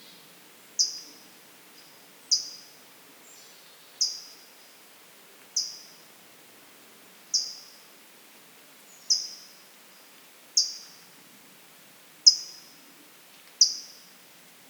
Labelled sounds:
Hooded Warbler (Setophaga citrina)
- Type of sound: call